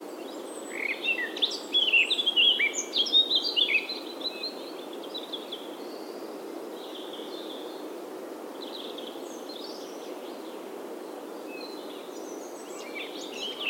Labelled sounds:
Eurasian Blackcap (Sylvia atricapilla)
- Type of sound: call, song
- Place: Siebentischwald, Augsburg, Bavarian Swabia, Bavaria, Germany
- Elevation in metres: 500
- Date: 2014-05-25 06:30